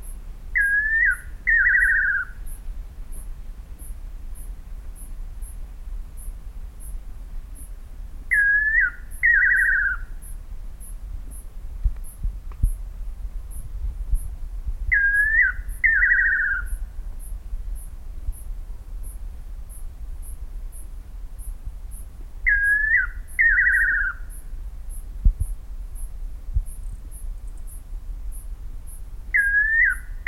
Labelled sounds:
Black-shouldered Nightjar (Caprimulgus nigriscapularis)
- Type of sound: song